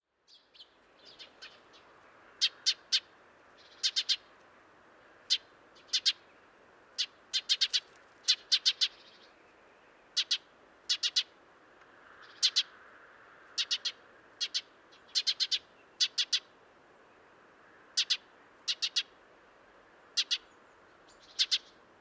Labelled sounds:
Eurasian Tree Sparrow (Passer montanus)
- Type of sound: call
- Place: Tartu, Tartu City, Tartu maakond, Estonia
- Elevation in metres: 70
- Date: 2020-12-29 11:30
- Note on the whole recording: Chep-calls. HPF NR